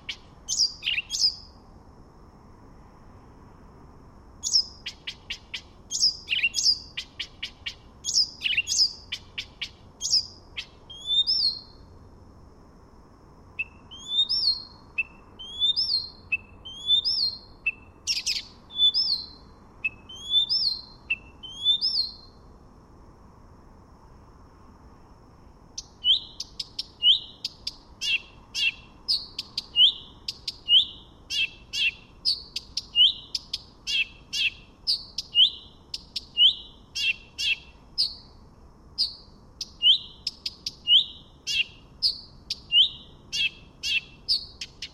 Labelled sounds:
Blyth's Reed Warbler (Acrocephalus dumetorum)
- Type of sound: song